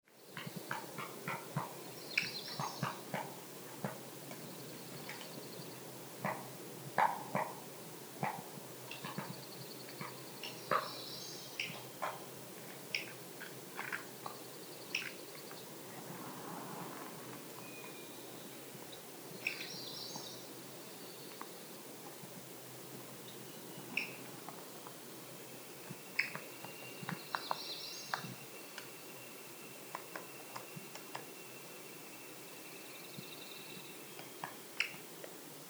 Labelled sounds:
Black-backed Woodpecker (Picoides arcticus)
- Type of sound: call, tapping
- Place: Forêt Montmorency, La Côte-de-Beaupré, Québec, Canada
- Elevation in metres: 800
- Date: 2016-06-11 09:08